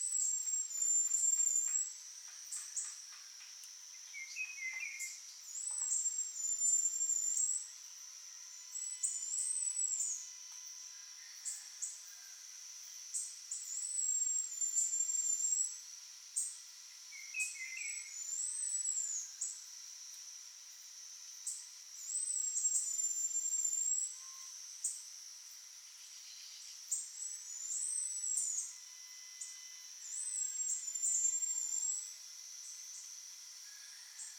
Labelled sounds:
Bicol Ground Warbler (Robsonius sorsogonensis)
- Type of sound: call, subsong
- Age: adult
- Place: Real, Quezon, Calabarzon, Philippines
- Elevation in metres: 650
- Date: 2023-07-01 10:30